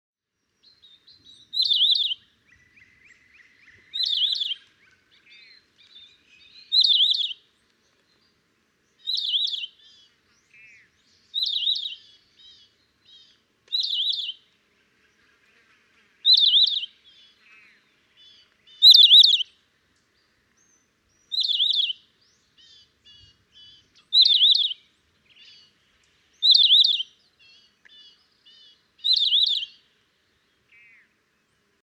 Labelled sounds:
Many-colored Chaco Finch (Saltatricula multicolor)
- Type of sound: song
- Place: San Jose de las Salinas, Córdoba, Argentina
- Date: 2013-10-11 06:30